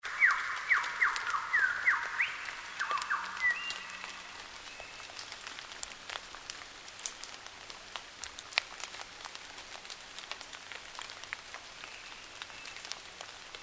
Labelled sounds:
Superb Lyrebird (Menura novaehollandiae)
- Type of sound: song
- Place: Australia Bunyip State Park, Australia
- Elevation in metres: 191
- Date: 2012-06-04 18:00